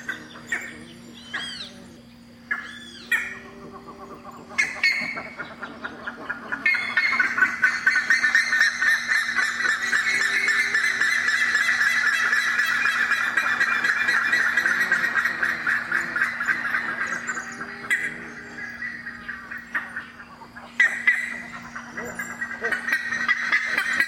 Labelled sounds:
Buff-necked Ibis (Theristicus caudatus)